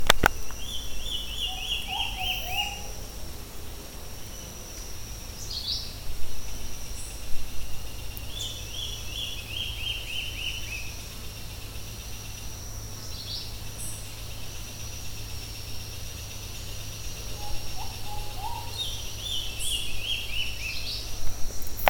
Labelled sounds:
Brown-billed Scythebill (Campylorhamphus pusillus)
- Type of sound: song
- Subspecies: borealis
- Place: El Copal, Costa Rica
- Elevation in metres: 1000
- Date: 2020-03-11 09:30